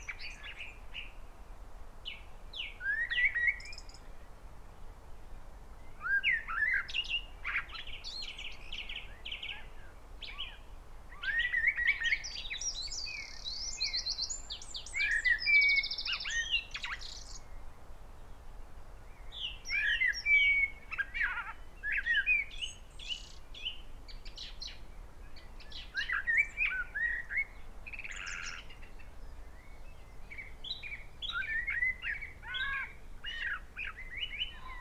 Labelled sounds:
Common Blackbird (Turdus merula)
- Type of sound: song